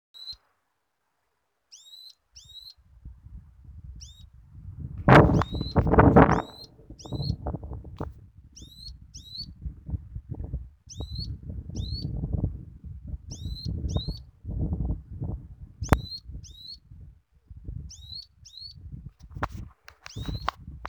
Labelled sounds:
Winding Cisticola (Cisticola marginatus)
- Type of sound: call
- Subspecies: suahelicus
- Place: kwakilusu, oloitoktok, Kenya
- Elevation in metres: 1400
- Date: 2018-06-10 14:52
- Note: an individual calling on top of a bush